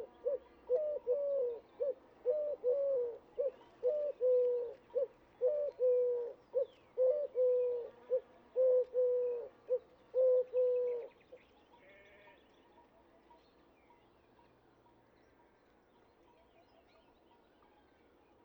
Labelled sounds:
Eurasian Collared Dove (Streptopelia decaocto)
- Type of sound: song